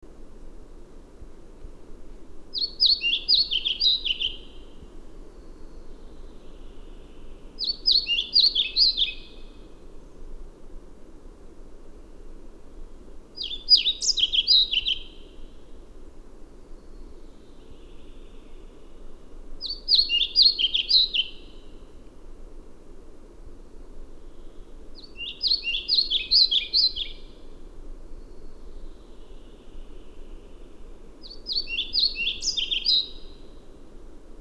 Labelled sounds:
European Pied Flycatcher (Ficedula hypoleuca)
- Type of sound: drumming, song
- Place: Inari, Pohjois-Lappi, Lapland, Finland
- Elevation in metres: 130
- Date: 2004-06-15